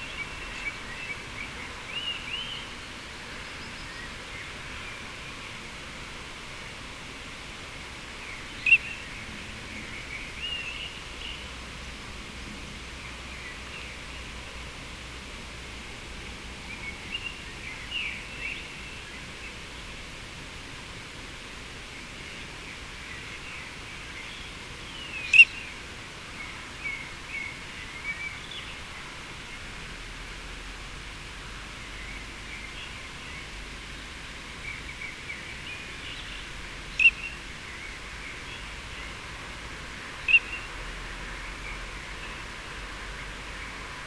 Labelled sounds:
Eurasian Teal (Anas crecca)
- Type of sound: song